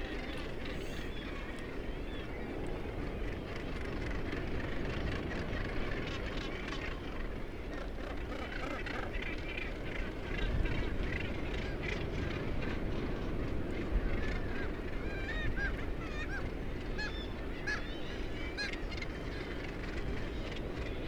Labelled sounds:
Northern Gannet (Morus bassanus)